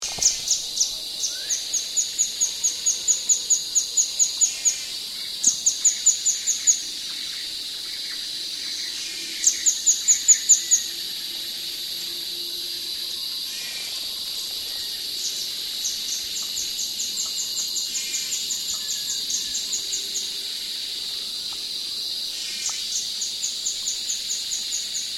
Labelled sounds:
Velvet-fronted Nuthatch (Sitta frontalis)
- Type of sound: call
- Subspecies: corallipes
- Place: Sabah; Sepilok, Rainforest Discovery Centre (within 1km), Malaysia
- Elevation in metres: 50
- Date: 2009-10-11
- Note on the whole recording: Previously published on AVoCet as AV10514. Certainty: 100%. ID determined by: Seen calling. GPS: GPS. Habitat: Lowland Dipterocarp Forest. could be song